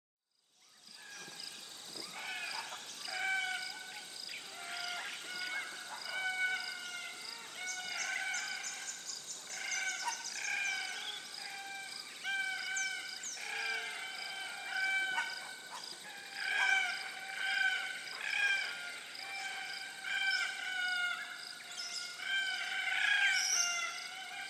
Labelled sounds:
Red-tailed Black Cockatoo (Calyptorhynchus banksii)
- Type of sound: flight call
- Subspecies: banksii
- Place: Koombooloomba, Tablelands Regional, Queensland, Australia
- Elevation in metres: 700
- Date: 2020-01-19 08:00